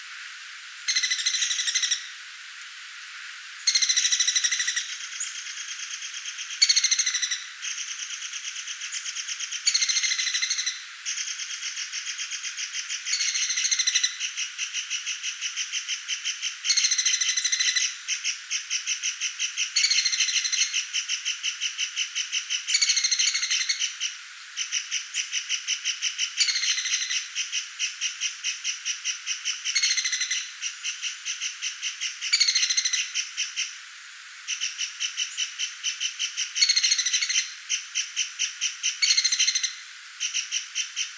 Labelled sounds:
Rufous-bellied Woodpecker (Dendrocopos hyperythrus)
- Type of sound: call
- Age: adult
- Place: below Lama Camp, north slope, India
- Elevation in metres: 2100
- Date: 2024-02-24 10:00
- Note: many series of calls, the first series without background birds, after that with Beautiful Sibia calling in background, birds responding to playback of Collared Owlet